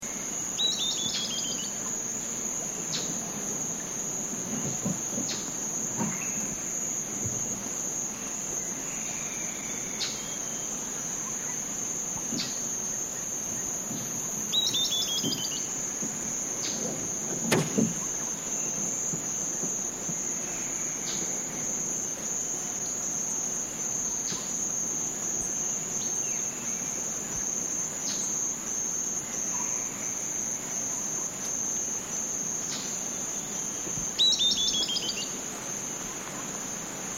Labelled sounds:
Southern Beardless Tyrannulet (Camptostoma obsoletum)
- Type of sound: song
- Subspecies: cinerascens
- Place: Mouth of the Río Paucerna, Noel Kempff Mercado NP, Santa Cruz, Bolivia
- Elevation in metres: 200
- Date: 1994-03-08 9:45
- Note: Hot and sunny